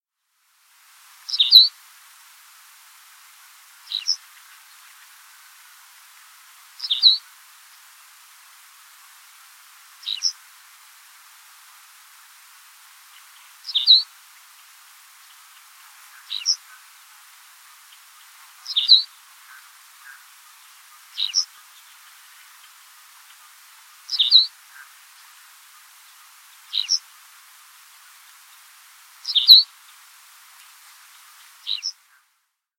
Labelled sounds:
Plain-backed Pipit (Anthus leucophrys)
- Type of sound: song
- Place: Port Alfred, Eastern Cape, South Africa
- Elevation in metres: 0
- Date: 2017-10-18 10:23
- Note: Calling from low bush in open veld